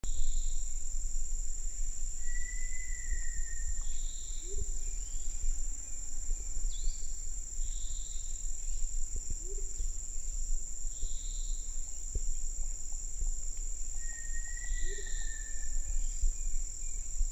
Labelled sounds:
Little Tinamou (Crypturellus soui)
- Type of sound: song
- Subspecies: albigularis
- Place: Porto Velho, Rondônia, Brazil
- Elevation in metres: 110
- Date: 2011-02-16 06:30